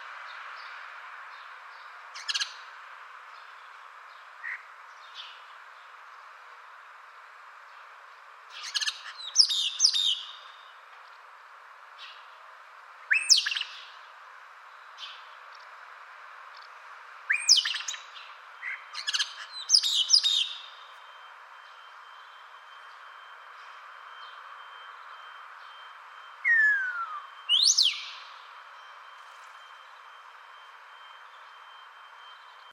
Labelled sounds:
Spotless Starling (Sturnus unicolor)
- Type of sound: song